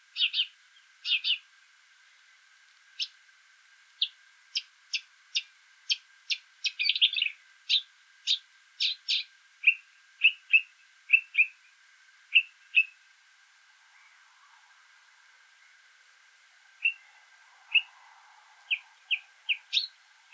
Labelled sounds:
Marsh Warbler (Acrocephalus palustris)
- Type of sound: song